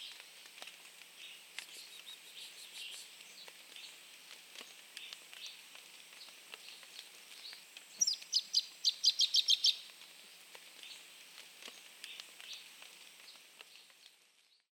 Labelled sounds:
Social Flycatcher (Myiozetetes similis)
- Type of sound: call